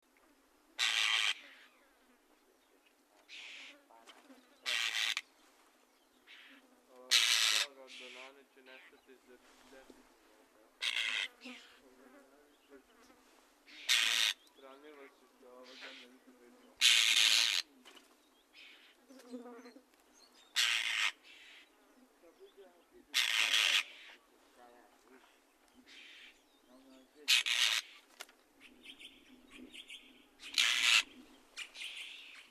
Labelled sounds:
Apostlebird (Struthidea cinerea)
- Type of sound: call
- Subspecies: cinerea
- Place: Hattah-Kulkyne NP, Australia
- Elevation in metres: 50
- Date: 2009-11-01